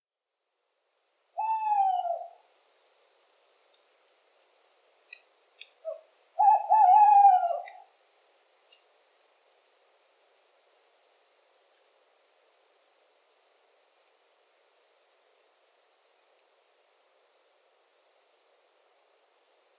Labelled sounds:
Tawny Owl (Strix aluco)
- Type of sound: song
- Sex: male
- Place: Galez, Hautes-Pyrénées, Occitanie, France
- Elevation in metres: 460
- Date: 2020-09-15 22:49
- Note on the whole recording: Tascam DR05 - Dodotronic AOM5024L parabole